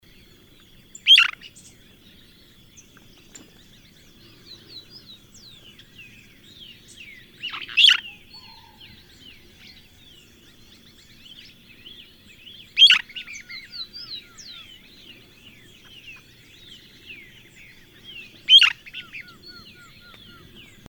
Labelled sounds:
Small-headed Elaenia (Elaenia sordida)
- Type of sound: call
- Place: Tiradentes, MG, Brazil
- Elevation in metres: 900
- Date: 2003-09-13 06:03
- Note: Trail up Serra de Sao Jose. Scrub. This is Call B in our DVD-ROM 'Birds of Brazil'